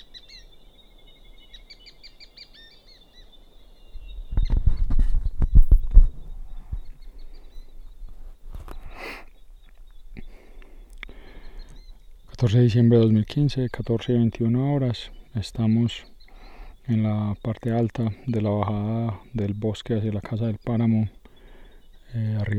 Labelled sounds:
Rusty-headed Spinetail (Synallaxis fuscorufa)
- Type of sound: song